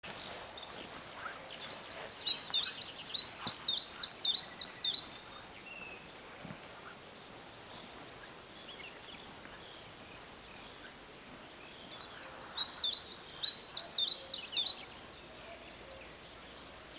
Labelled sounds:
Common Chiffchaff (Phylloscopus collybita)
- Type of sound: song
- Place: Abzelilovskiy rayon, Respublika Bashkortostan, Russian Federation
- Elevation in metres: 500
- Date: 2016-05-06 04:00
- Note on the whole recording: Phylloscopus tristis x collybita abietinus: hybrid song, part-1